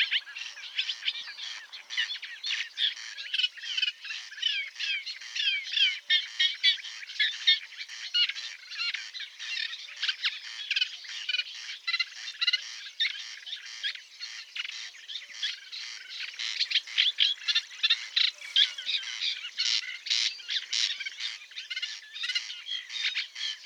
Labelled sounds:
Eurasian Reed Warbler (Acrocephalus scirpaceus)
- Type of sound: song